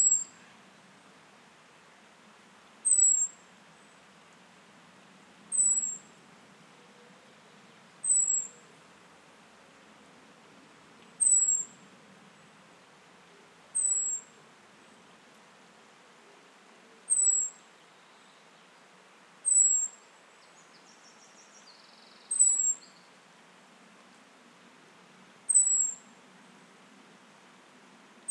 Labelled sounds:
European Robin (Erithacus rubecula)
- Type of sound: alarm call